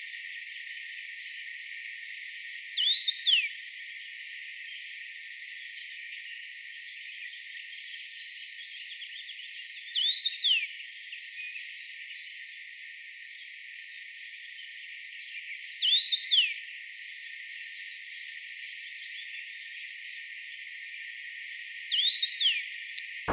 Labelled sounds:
Common Rosefinch (Carpodacus erythrinus)
- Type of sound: song